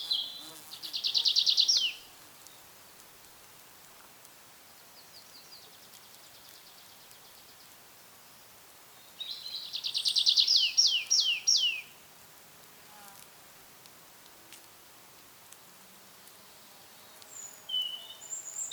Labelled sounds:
Tree Pipit (Anthus trivialis)
- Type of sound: song